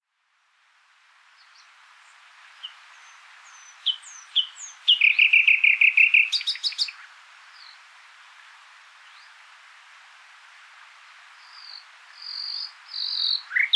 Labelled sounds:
Common Nightingale (Luscinia megarhynchos)
- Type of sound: song
- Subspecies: golzii
- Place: Talasskiy Alatau mountains, South Kazakhstan province, Kazakhstan
- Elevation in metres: 1700
- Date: 2012-05-07 07:00